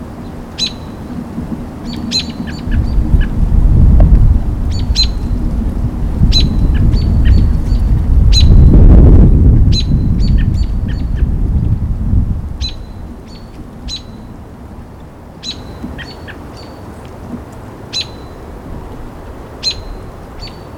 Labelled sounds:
American Robin (Turdus migratorius)
- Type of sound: call